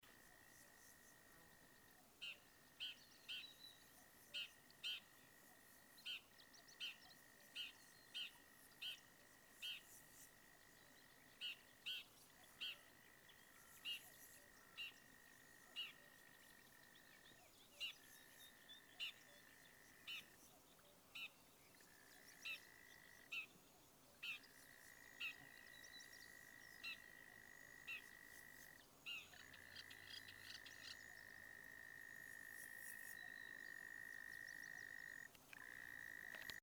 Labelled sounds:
Brown Shrike (Lanius cristatus)
- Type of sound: song
- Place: Novopokrovka, Arkharinsky District, Amurskaya oblast', Russian Federation
- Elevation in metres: 80
- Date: 2018-06-24 19:00